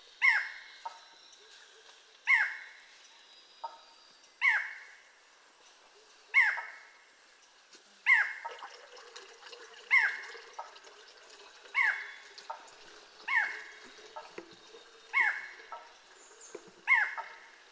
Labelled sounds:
Barred Forest Falcon (Micrastur ruficollis)
- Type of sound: song
- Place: track to peak nr Quetzal camp, El Triunfo, Mexico
- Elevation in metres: 2300
- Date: 2022-03-23 05:00